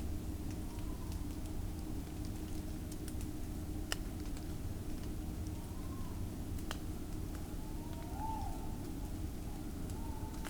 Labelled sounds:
Tawny Owl (Strix aluco)
- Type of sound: call